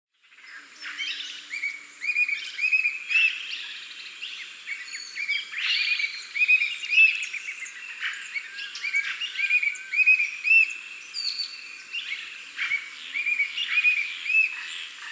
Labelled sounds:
Bright-rumped Attila (Attila spadiceus)
- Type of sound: song
- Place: Mozeskreek area, W Suriname, Suriname
- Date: 2014-03-14